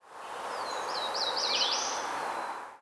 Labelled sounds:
Black-throated Blue Warbler (Setophaga caerulescens)
- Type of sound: song
- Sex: male
- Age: adult
- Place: Foothills Land Conservancy, Franklin Cty, Maine, United States
- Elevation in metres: 180
- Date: 2017-06-09 7:10